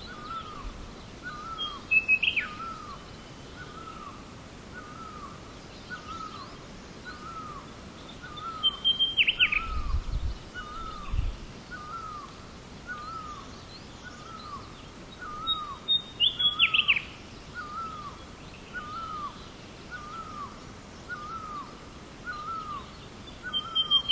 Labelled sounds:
Grey-bellied Tesia (Tesia cyaniventer)
- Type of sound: song